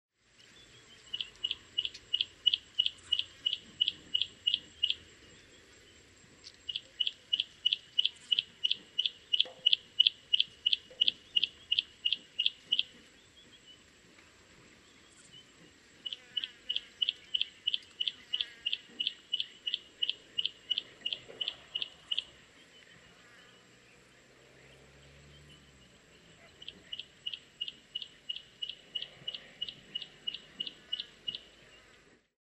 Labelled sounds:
Neddicky (Cisticola fulvicapilla)